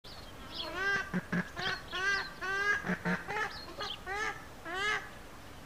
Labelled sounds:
Western Swamphen (Porphyrio porphyrio)
- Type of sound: call
- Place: brazo del este, sevilla, andalucía, Spain
- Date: 2016-07-05